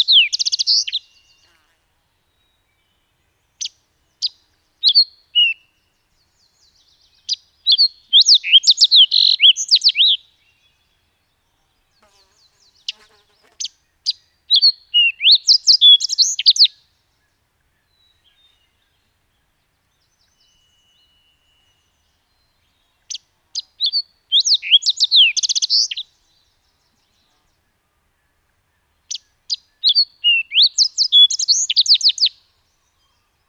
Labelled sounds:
Sooty Fox Sparrow (Passerella unalaschcensis)
- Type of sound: song